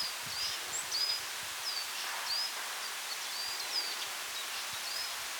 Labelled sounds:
Coal Tit (Periparus ater)
- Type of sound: call
- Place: Telkibánya, Gönc District, Borsod-Abaúj-Zemplén, Hungary
- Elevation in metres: 240
- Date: 2023-06-30 14:51